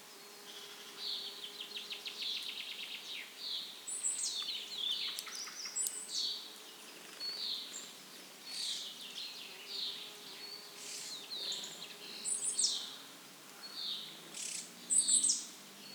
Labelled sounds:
Coal Tit (Periparus ater)
- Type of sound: call